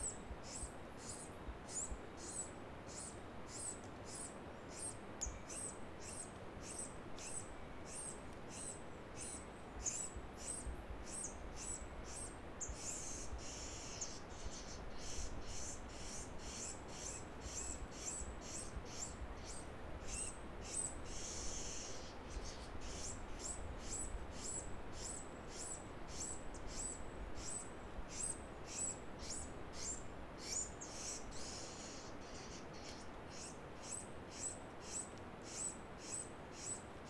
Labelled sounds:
Blue-winged Mountain Tanager (Anisognathus somptuosus)
- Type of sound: call